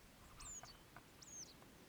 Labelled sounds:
Red-throated Pipit (Anthus cervinus)
- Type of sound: flight call
- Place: Saline de Oualidia, Morocco
- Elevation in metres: 0
- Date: 2018-11-07 12:30